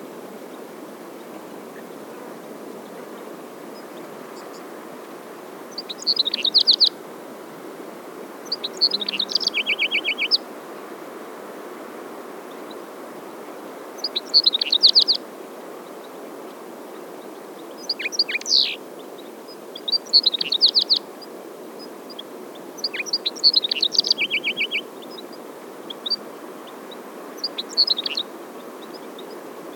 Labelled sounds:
Lawrence's Goldfinch (Spinus lawrencei)
- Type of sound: song